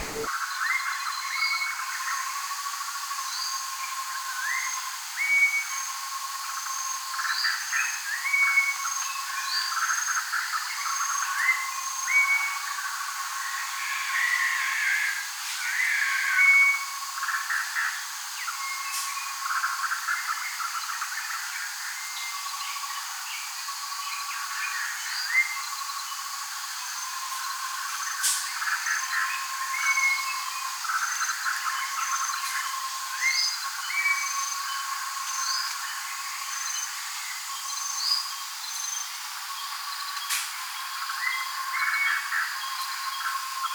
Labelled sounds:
Tanzanian Illadopsis (Illadopsis distans)
- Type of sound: song
- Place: Jozani Forest NP, Kusini, Unguja South Region, Tanzania
- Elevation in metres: 20
- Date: 2021-01-29 06:44